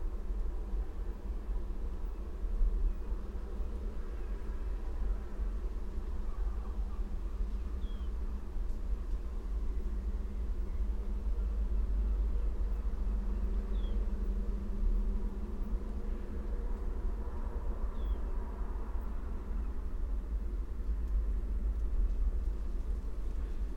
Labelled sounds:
Dunlin (Calidris alpina)
- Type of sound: nocturnal flight call